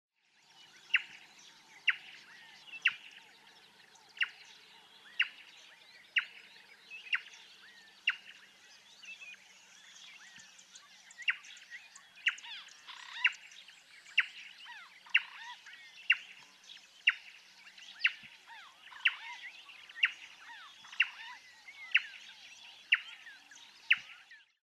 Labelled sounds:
Grey Wren-Warbler (Calamonastes simplex)
- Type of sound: song
- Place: South of Yabello, Ethiopia
- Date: 2015-12-15 7:00